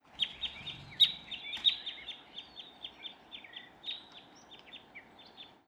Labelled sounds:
Parrot Crossbill (Loxia pytyopsittacus)
- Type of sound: flight call
- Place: Umeå stad, Västerbottens län, Sweden
- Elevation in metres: 10
- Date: 2021-05-09 08:00